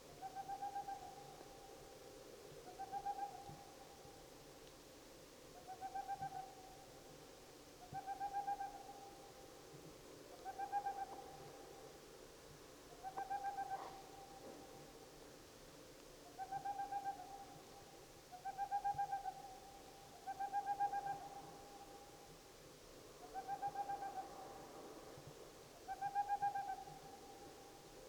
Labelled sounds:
Boreal Owl (Aegolius funereus)
- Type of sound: song
- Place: Nanchez, Jura, Bourgogne-Franche-Comté, France
- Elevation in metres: 1000
- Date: 2021-03-24 20:00